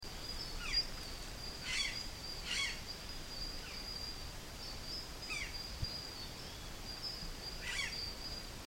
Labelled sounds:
Azure Jay (Cyanocorax caeruleus)
- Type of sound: call
- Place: RPPN Chácara Edith, Brusque, Santa Catarina, Brazil
- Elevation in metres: 40
- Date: 2011-10-02 10:39